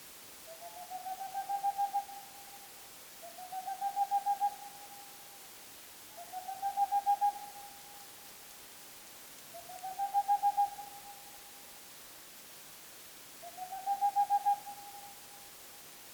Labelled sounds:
Boreal Owl (Aegolius funereus)
- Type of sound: song
- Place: Grande-Rivière Château, Jura, Bourgogne-Franche-Comté, France
- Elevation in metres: 1100
- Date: 2021-03-30 21:00